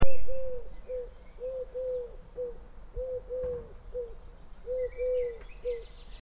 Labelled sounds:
Eurasian Collared Dove (Streptopelia decaocto)
- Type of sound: song
- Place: F44 - LA-CHAPELLE-SUR-ERDRE, center, France
- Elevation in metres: 30
- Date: 2013-05-22 07:30